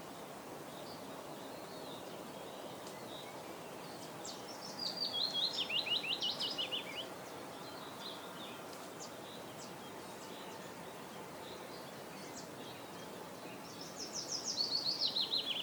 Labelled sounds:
Willow Warbler (Phylloscopus trochilus)
- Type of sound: song